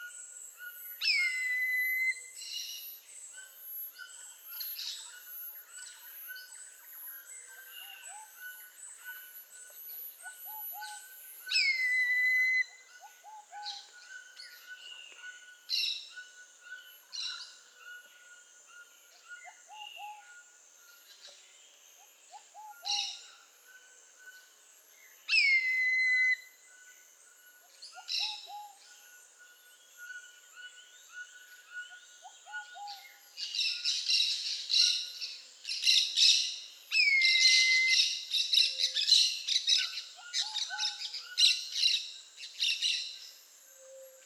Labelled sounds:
Slate-colored Hawk (Buteogallus schistaceus)
- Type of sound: call
- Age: adult
- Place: Área Protegida y Reserva Natural Aquicuana, near Riberalta, Bolivia
- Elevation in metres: 140
- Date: 2023-10-20 08:24
- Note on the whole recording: perched, then seen in flight, the last call in flight; interval shortened at 1:14, more from the pair, a little cleaner and louder